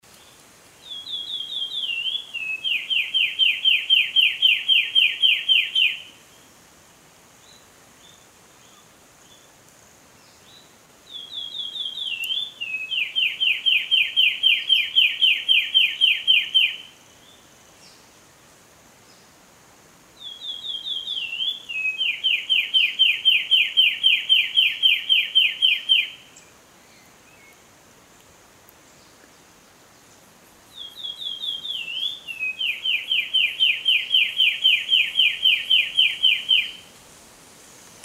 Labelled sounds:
Riverbank Warbler (Myiothlypis rivularis)
- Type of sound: song
- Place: Intervales State Park, São Paulo, Brazil
- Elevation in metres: 850
- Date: 2012-11-26 07:00